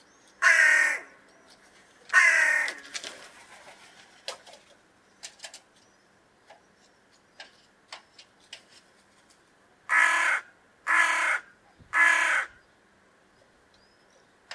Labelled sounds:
Hooded Crow (Corvus cornix)
- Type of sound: call
- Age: adult
- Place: Berlin-Kreuzberg, Germany
- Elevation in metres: 40
- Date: 2022-07-26 08:15
- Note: Adult and juvenile Hooded crows while foraging. Urban enviroment with maple, poplar, basswood and plane trees, and also some bushes and lawns. Feeding place covered with gravel. WS853. Gain: 0 dB; NR: -6 dB; LPF: No; HPF: No. 18°C, light wind sw, overcast. Bird ID verified by automatic wildlife camera